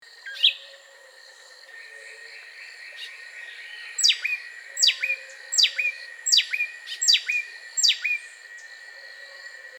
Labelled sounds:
Riverside Wren (Cantorchilus semibadius)
- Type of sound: song
- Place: Rio Guanabano, Chiriqui Province, Panama
- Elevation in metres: 5
- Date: 2009-03-22 18:10